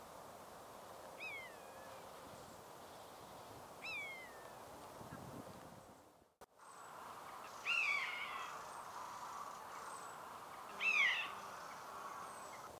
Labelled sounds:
Common Buzzard (Buteo buteo)
- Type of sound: call
- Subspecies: buteo
- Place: Lexmond, Vijfheerenlanden, Zuid-Holland, Netherlands
- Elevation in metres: 0
- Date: 2019-10-20 16:00
- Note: The first two calls are from the Common Buzzard and the last two are imitations of the Eurasian Jay of this call (I put both records together for comparison)